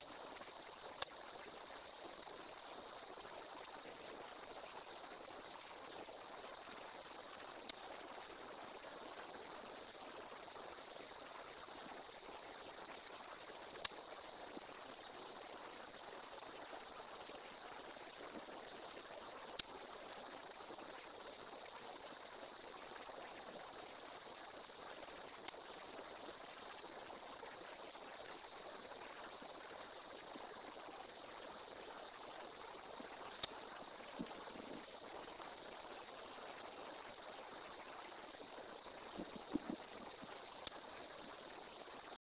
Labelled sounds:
Sickle-winged Nightjar (Eleothreptus anomalus)
- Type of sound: call
- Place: Isla Yacyretá, Itapúa, Paraguay
- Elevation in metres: 0
- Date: 2007-11-17 21:10